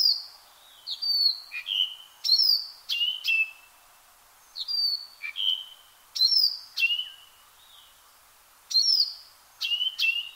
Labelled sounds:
Blyth's Reed Warbler (Acrocephalus dumetorum)